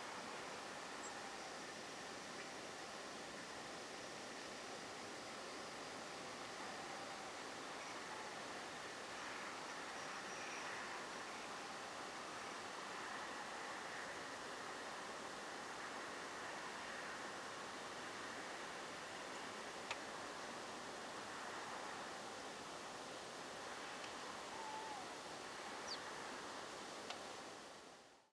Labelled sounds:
Ortolan Bunting (Emberiza hortulana)
- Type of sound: nocturnal flight call